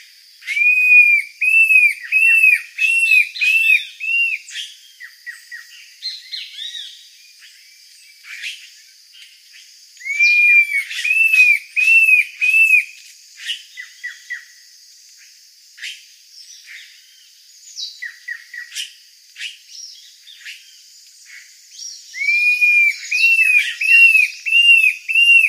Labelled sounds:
Tufted Antshrike (Mackenziaena severa)
- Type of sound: song
- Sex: male
- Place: Reserva Ecológica de Guapi Açu (REGUA), RJ, Brazil
- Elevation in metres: 30
- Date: 2015-09-17 07:30